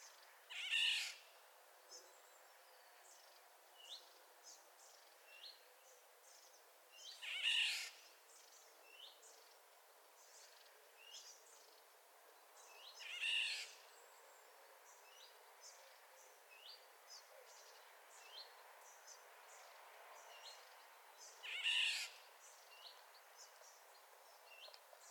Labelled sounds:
Eurasian Golden Oriole (Oriolus oriolus)
- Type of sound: call, song
- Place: Montardon, Pyrénées-Atlantiques, Aquitaine, France
- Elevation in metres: 200
- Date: 2016-08-21 08:00